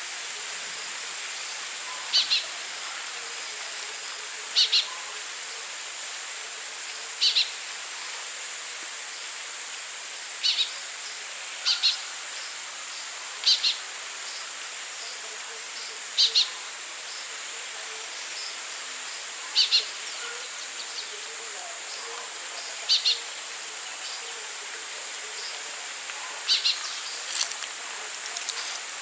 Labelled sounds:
Caqueta Seedeater (Sporophila murallae)
- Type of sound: call